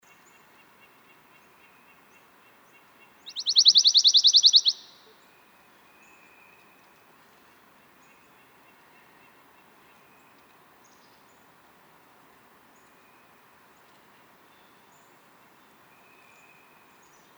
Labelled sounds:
Pine Warbler (Setophaga pinus)
- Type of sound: song
- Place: Lancy Brook Wetlands Brookline / Mason, Hillsborough County, New Hampshire, United States
- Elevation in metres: 110
- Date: 2021-04-10 10:00